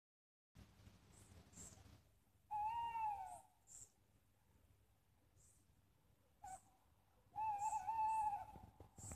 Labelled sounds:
Tawny Owl (Strix aluco)
- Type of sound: song
- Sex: male
- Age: adult
- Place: Fermata 2212 - VAL PATTONERA N.227 (near Torino), Città Metropolitana di Torino, Piemonte, Italy
- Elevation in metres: 460
- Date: 2020-10-15 19:17